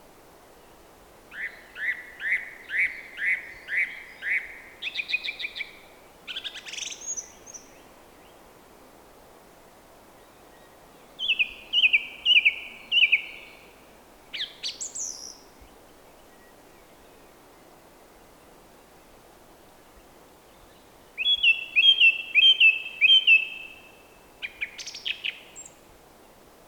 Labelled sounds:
Song Thrush (Turdus philomelos)
- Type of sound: song